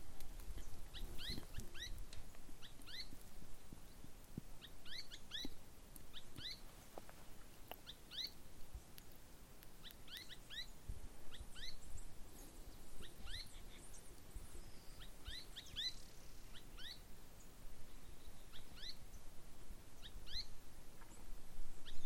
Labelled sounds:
Azara's Spinetail (Synallaxis azarae)
- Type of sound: call